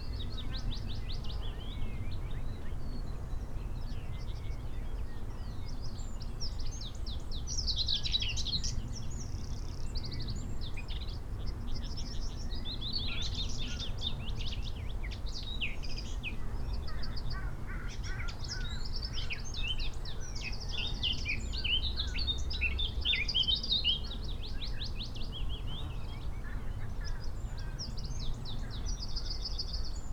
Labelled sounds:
Eurasian Blackcap (Sylvia atricapilla)
- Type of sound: song